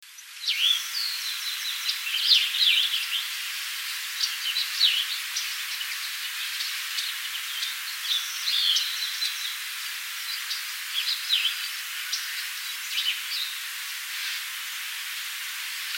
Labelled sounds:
Cassin's Vireo (Vireo cassinii)
- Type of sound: song
- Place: 2310 North Wygant Street, North Portland, Multnomah County, Oregon, United States
- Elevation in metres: 60
- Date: 2019-04-27 07:36